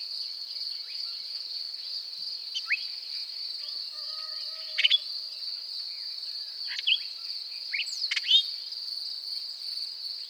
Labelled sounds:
Hooded Oriole (Icterus cucullatus)
- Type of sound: dawn song